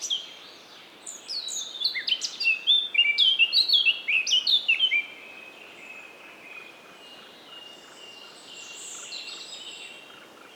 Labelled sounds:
Eurasian Blackcap (Sylvia atricapilla)
- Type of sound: song